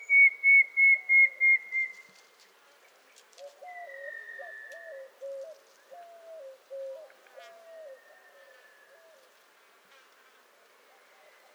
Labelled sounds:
Montezuma Quail (Cyrtonyx montezumae)
- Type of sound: duet